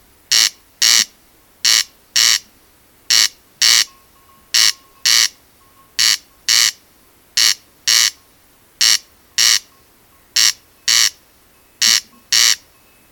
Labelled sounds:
Corn Crake (Crex crex)
- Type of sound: song